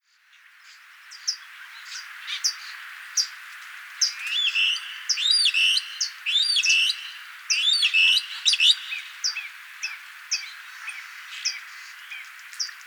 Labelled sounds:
Plumbeous Rail (Pardirallus sanguinolentus)
- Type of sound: call, song
- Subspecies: sanguinolentus
- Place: Estero San Sebastián, San Antonio, Región de Valparaíso, Chile
- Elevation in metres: 10
- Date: 2017-07-21 18:00